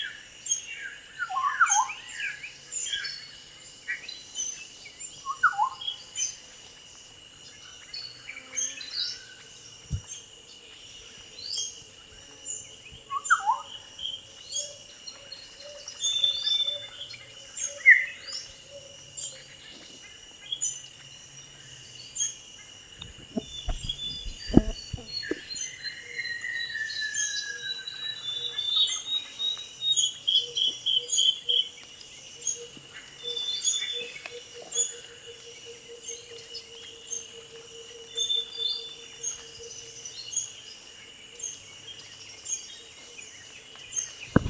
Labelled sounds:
Black-winged Oriole (Oriolus nigripennis)
- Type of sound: song